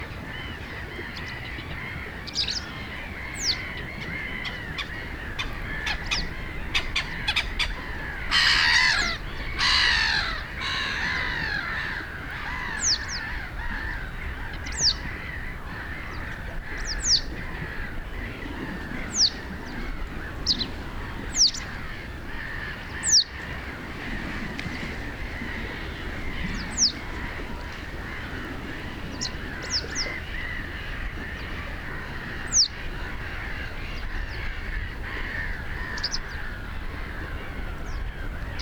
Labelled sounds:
White Wagtail (Motacilla alba)
- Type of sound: call, flight call
- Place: Rheindelta: Neuer Rhein Mündung, Lagune, Hard, Vorarlberg, Austria
- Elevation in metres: 400
- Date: 2021-03-12 09:00
- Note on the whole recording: "unattended" for a few minutes, but watching from a distance